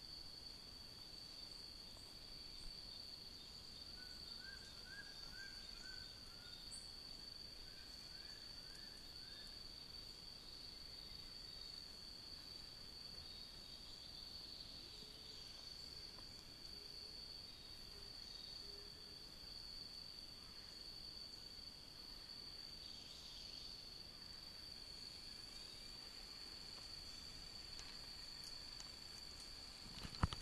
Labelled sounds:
Fasciated Antshrike (Cymbilaimus lineatus)
- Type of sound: song